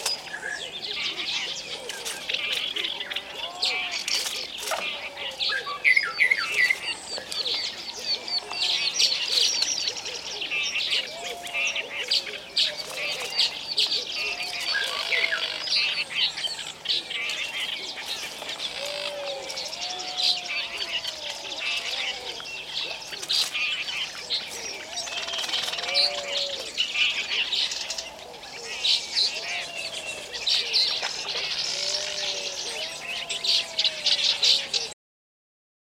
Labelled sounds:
Southern Fiscal (Lanius collaris)
- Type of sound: call